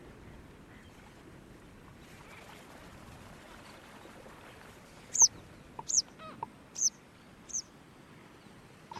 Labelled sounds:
Citrine Wagtail (Motacilla citreola)
- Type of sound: call, flight call
- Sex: male
- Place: Salalah, Dhofar Governorate, Oman
- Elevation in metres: 10
- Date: 2019-11-13 08:00